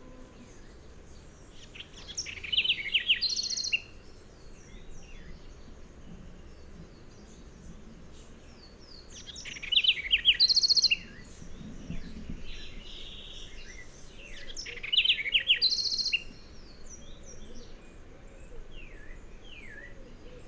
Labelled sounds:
House Wren (Troglodytes aedon)